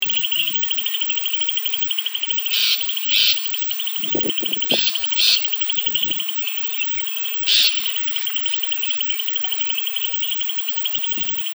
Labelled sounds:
Jungle Bush Quail (Perdicula asiatica)
- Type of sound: call
- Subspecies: vidali
- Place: Pabe Ghat, Pune, Maharashtra, India
- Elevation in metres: 950
- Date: 2014-09-23 10:00